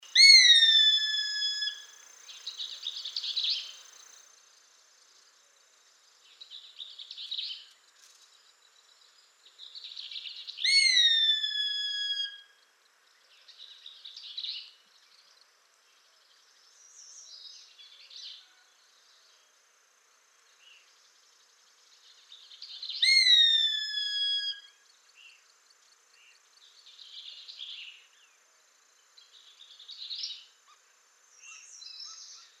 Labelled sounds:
Grey Hawk (Buteo plagiatus)
- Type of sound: call
- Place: San Bernardino National Wildlife Refuge, Cochise County, Arizona, United States
- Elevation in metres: 1100
- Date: 2015-04-30 09:11
- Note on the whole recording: adult calling, probably near nest